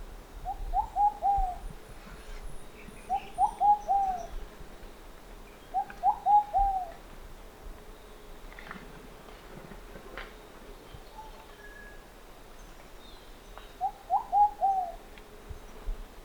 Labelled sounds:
Ruddy Pigeon (Patagioenas subvinacea)
- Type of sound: song
- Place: Finca Buenos Aires, Vereda Los Alpes, Recetor, Casanare, Colombia
- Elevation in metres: 2050
- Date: 2015-04-11 06:55